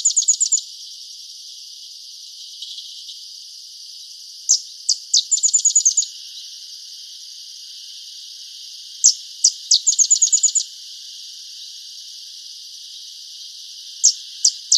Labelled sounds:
Sedge Wren (Cistothorus stellaris)
- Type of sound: song